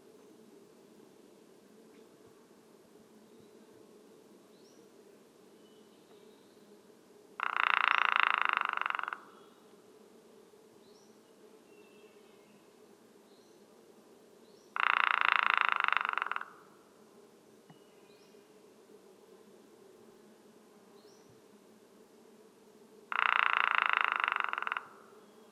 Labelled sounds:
Hairy Woodpecker (Leuconotopicus villosus)
- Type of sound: drumming